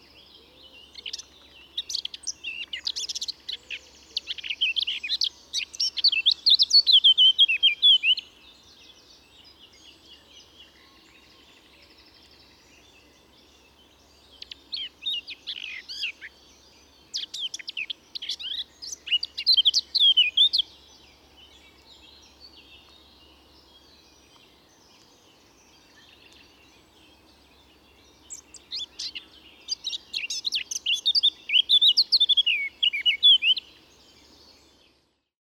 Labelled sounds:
Eurasian Blackcap (Sylvia atricapilla)
- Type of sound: song